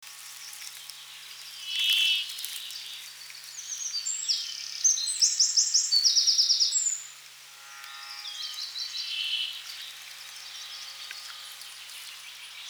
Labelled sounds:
Brambling (Fringilla montifringilla)
- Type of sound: song
- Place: Hel, pucki, pomorskie, Poland
- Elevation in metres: 10
- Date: 2018-06-02 11:00